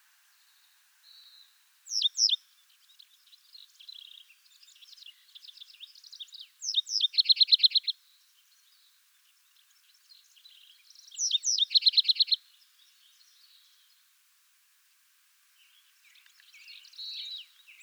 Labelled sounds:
Yellow-eyed Junco (Junco phaeonotus)
- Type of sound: song